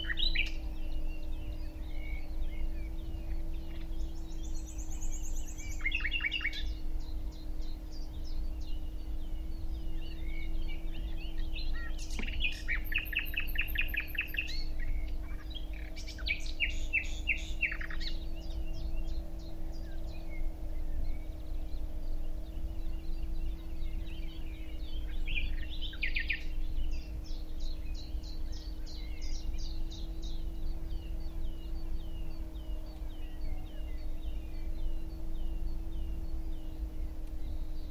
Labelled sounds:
Common Nightingale (Luscinia megarhynchos)
- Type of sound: song